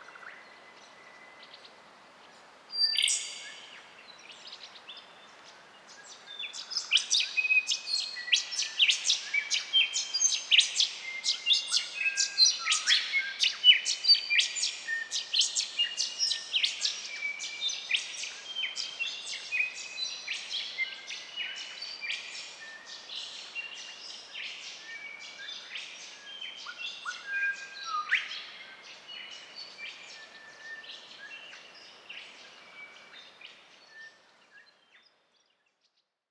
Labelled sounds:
Rufous Songlark (Cincloramphus mathewsi)